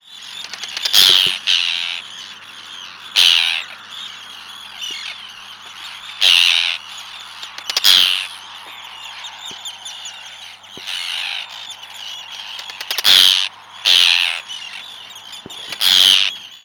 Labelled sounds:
Arctic Tern (Sterna paradisaea)
- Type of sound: alarm call, call, flight call
- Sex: female, male
- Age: adult
- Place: Fagurhólsmýri, Sveitarfélagið Hornafjörður, Iceland
- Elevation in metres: 50
- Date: 2023-07-15 14:30
- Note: cris d'intimidation, en colonie